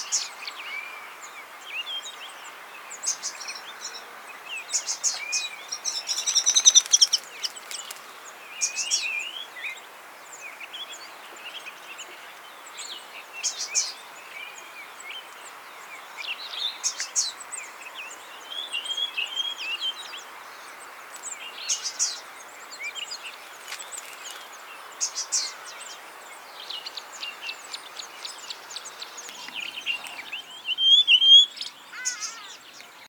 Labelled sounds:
Southern Double-collared Sunbird (Cinnyris chalybeus)
- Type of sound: call